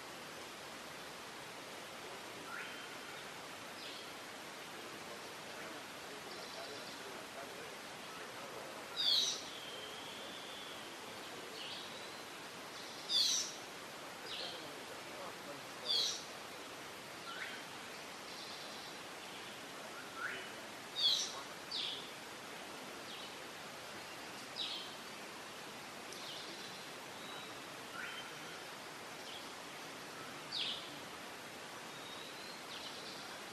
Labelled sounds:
Chivi Vireo (Vireo chivi)
- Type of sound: call